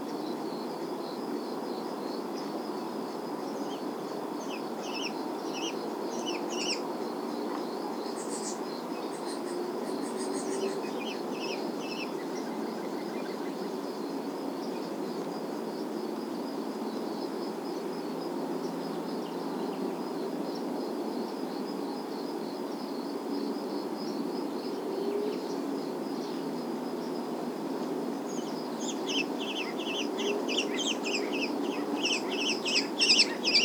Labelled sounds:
American Kestrel (Falco sparverius)